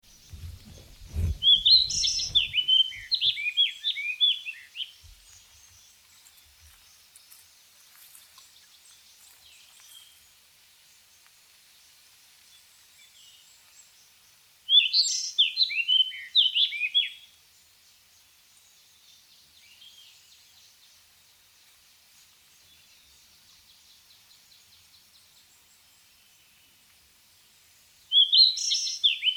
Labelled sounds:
Green-backed Flycatcher (Ficedula elisae)
- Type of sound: song
- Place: Lingshan, Mentougou, Beijing Shi, China
- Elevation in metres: 1600
- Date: 2023-06-18 10:30